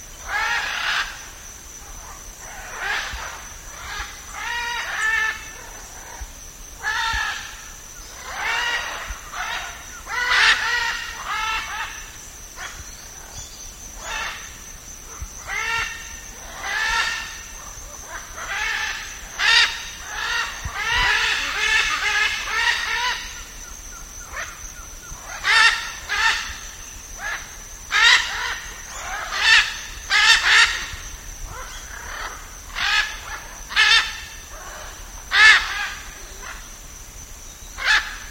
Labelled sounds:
Military Macaw (Ara militaris)
- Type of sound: call